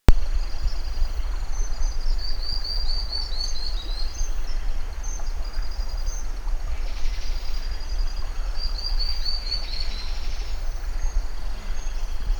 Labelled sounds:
White-bibbed Antbird (Myrmoderus loricatus)
- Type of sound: song, variant song
- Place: Bandeira, Minas Gerais, Brazil
- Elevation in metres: 400
- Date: 2016-09-19 11:00